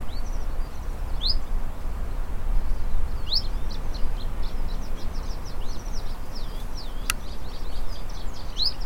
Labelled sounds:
Canary Islands Chiffchaff (Phylloscopus canariensis)
- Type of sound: call, song
- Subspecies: canariensis
- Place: Punta del Hidalgo (La Laguna), Tenerife, Canary Islands, Spain
- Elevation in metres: 30
- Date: 2023-04-21 16:00